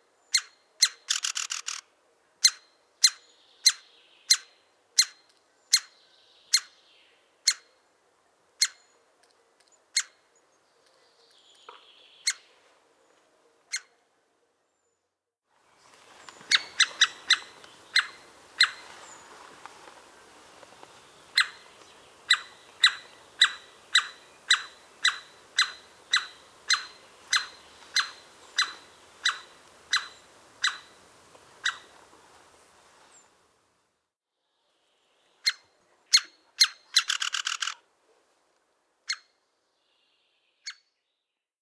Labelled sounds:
Eurasian Three-toed Woodpecker (Picoides tridactylus)
- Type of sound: call